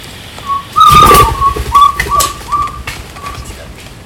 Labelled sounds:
Black Tinamou (Tinamus osgoodi)
- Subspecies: hershkovitzi
- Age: adult
- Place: Pico relampagos, Reserva La Cristalina, Pimonte Cauca, Colombia
- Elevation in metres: 1260
- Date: 2022-03-02 12:30
- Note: Hallado de manera sorpresiva a 7 m de distancia, se muestra muy inquieto y luego de un minuto vocaliza y sale huyendo con un vuelo. Bosque primario muy húmedo, con abundancia de musgo y epifitas